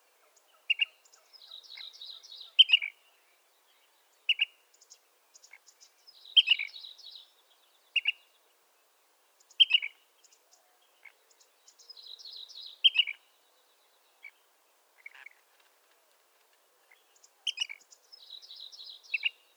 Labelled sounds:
Ash-throated Flycatcher (Myiarchus cinerascens)
- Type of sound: dawn song